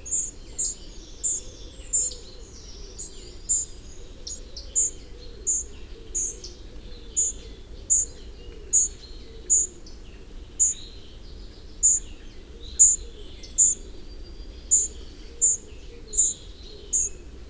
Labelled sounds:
Spotted Flycatcher (Muscicapa striata)
- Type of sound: call